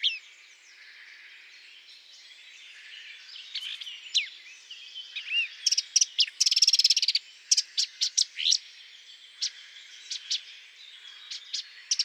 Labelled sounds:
Marsh Warbler (Acrocephalus palustris)